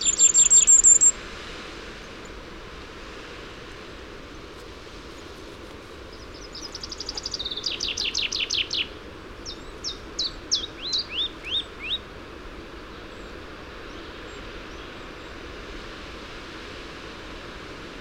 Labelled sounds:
Common Firecrest (Regulus ignicapilla)
- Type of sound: song